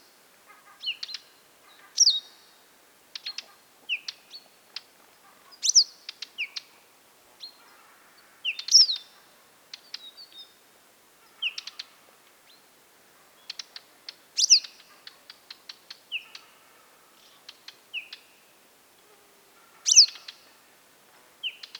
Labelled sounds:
Western Yellow Wagtail (Motacilla flava)
- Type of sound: alarm call